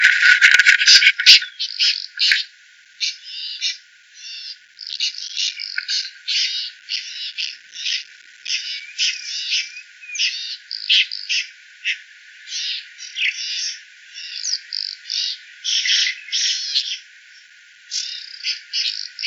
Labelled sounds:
Marsh Warbler (Acrocephalus palustris)
- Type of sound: alarm call
- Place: Ventersdorp, Southern DC, North West, South Africa
- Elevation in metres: 1500
- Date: 2018-01-27 16:30